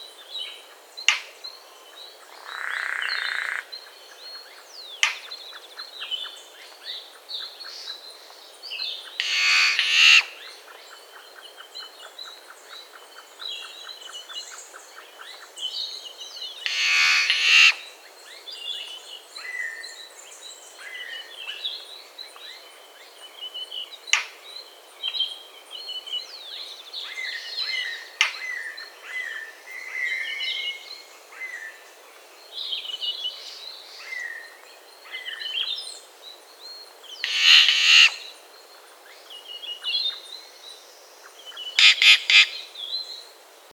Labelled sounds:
Inca Jay (Cyanocorax yncas)
- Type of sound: call